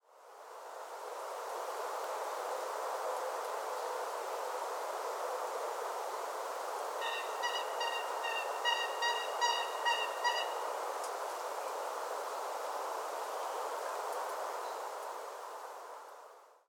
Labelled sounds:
Eurasian Coot (Fulica atra)
- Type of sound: flight call, nocturnal flight call
- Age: adult
- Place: tuin Guus, Laplacestraat Amsterdam, Netherlands
- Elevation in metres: 0
- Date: 2024-03-17 02:09
- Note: Garden, two primo-microphones, very basic